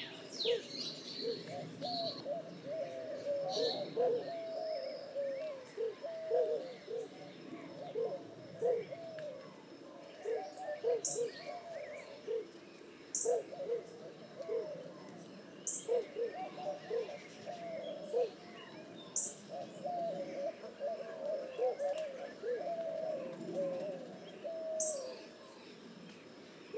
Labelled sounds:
Russet-crowned Motmot (Momotus mexicanus)